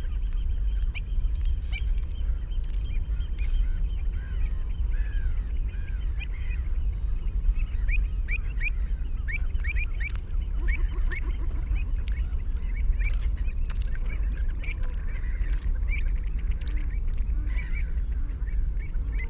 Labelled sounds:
Black-headed Gull (Chroicocephalus ridibundus)
- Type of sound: call